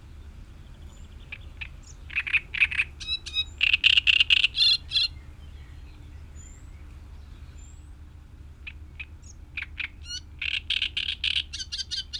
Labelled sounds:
Great Reed Warbler (Acrocephalus arundinaceus)
- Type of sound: song